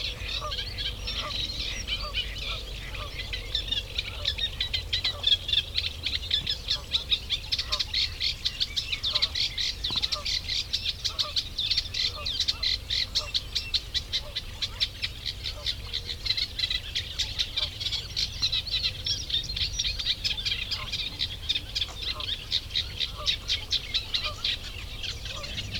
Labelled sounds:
Eurasian Reed Warbler (Acrocephalus scirpaceus)
- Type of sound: song
- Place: Mendip District, Somerset, England, United Kingdom
- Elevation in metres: 0
- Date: 2017-05-14 08:20
- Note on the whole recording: Reed warbler song soundscape ... not filtered ... open lavalier mics clipped to sandwich box ... background noise